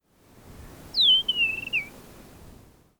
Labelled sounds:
Desert Wheatear (Oenanthe deserti)
- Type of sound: song
- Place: Douz, Kebili, Tunisia
- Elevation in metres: 20
- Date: 2016-02-13 12:00